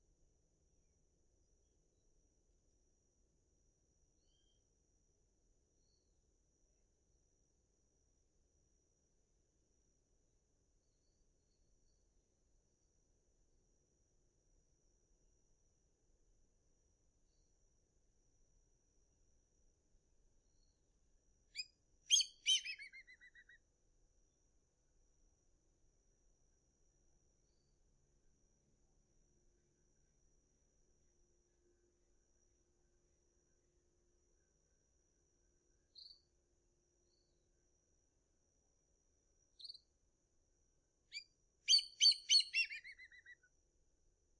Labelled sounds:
Common Black Hawk (Buteogallus anthracinus)
- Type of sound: song